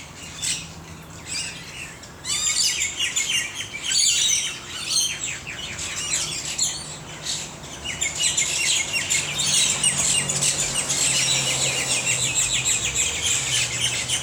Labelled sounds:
Common Myna (Acridotheres tristis)